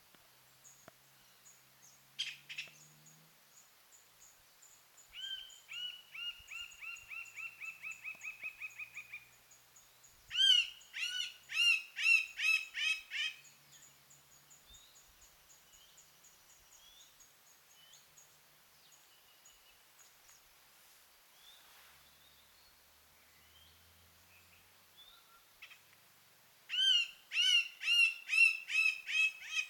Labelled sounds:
Bay Woodpecker (Blythipicus pyrrhotis)
- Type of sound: call